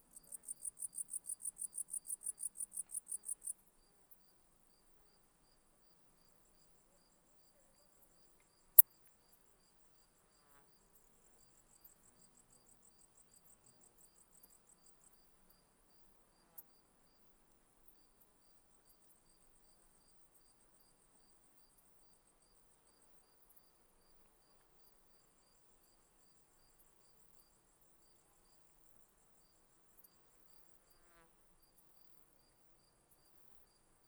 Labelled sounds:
Ornate Bright Bush-cricket (Poecilimon ornatus)
- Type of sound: calling song